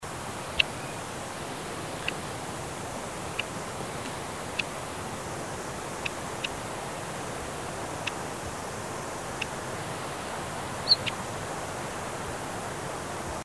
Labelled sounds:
Bluethroat (Luscinia svecica)
- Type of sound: call
- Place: Padjelanta, Sweden
- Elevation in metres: 900
- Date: 1982-07-13
- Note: Ref. tape A 184-185